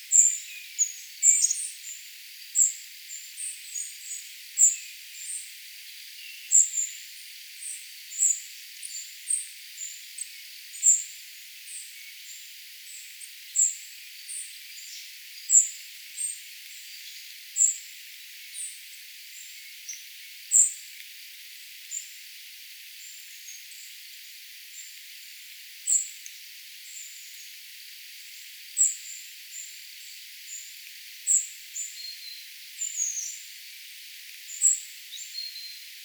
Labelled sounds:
Spotted Flycatcher (Muscicapa striata)
- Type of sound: call
- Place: Saxony (near Rietschen), Dresden, Sachsen, Germany
- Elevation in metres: 150
- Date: 2017-08-02 13:00